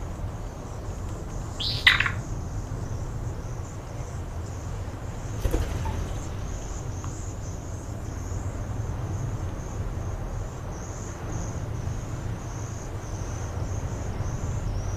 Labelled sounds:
White-rumped Swift (Apus caffer)
- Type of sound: begging call, call
- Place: zona de playa, algeciras, cádiz, andalucía, Spain
- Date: 2016-07-24